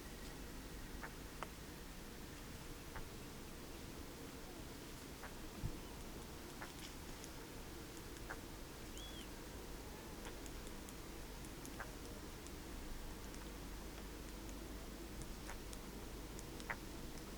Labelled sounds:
Willow Ptarmigan (Lagopus lagopus)